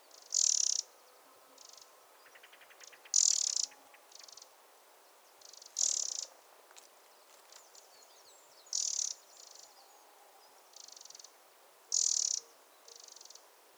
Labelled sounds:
Eurasian Wren (Troglodytes troglodytes)
- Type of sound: alarm call